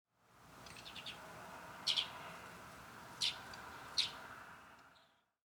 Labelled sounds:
Alpine Accentor (Prunella collaris)
- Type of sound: flight call
- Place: Cordes-sur-Ciel, Tarn, Occitanie, France
- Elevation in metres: 280
- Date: 2022-12-10 07:50